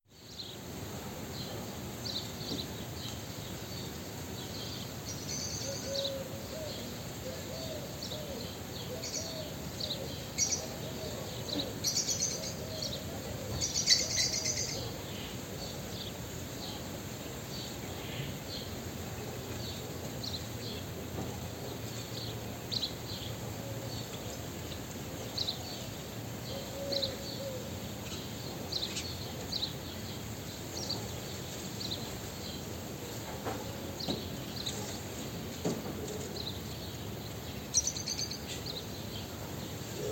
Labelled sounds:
Common Blackbird (Turdus merula)
- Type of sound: alarm call
- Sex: male
- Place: Cuenca Alta del Manzanares (near Soto del Real), Madrid, Comunidad de Madrid, Spain
- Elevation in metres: 950
- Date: 2020-05-07 10:17
- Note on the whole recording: Tres ejemplares en disputa.Grabado en urbanización de baja densidad de población con abundante arbolado. Grabación amplificada